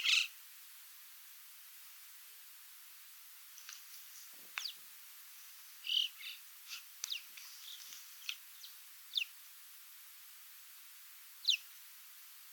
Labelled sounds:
Alpine Chough (Pyrrhocorax graculus)